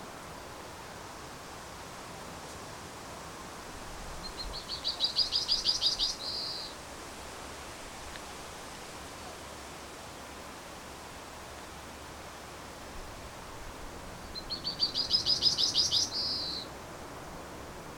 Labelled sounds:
Yellowhammer (Emberiza citrinella)